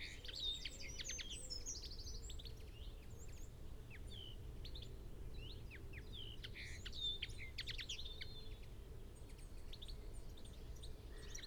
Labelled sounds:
Common Chiffchaff (Phylloscopus collybita)